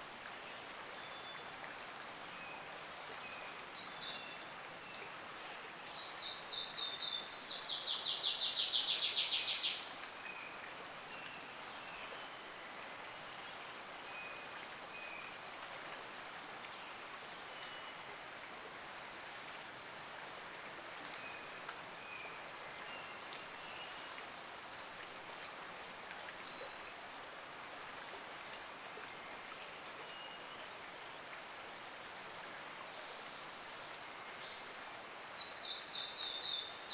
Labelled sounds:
Buff-rumped Warbler (Myiothlypis fulvicauda)
- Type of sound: song